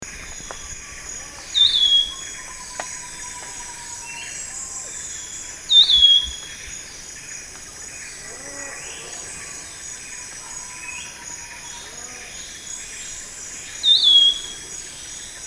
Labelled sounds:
Bornean Black-capped Babbler (Pellorneum capistratoides)
- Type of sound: song
- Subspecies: capistratoides
- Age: adult
- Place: Kinabatangan District (near Kinabatangan), Bahagian Sandakan, Sabah, Malaysia
- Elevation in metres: 20
- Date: 2022-05-25 07:00